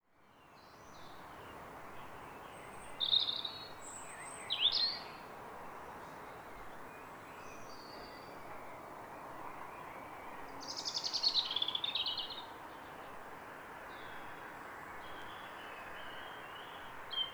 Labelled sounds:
European Robin (Erithacus rubecula)
- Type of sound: song
- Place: UEA Village, Norwich, Norfolk, United Kingdom
- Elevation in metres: 20
- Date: 2017-05-02 04:25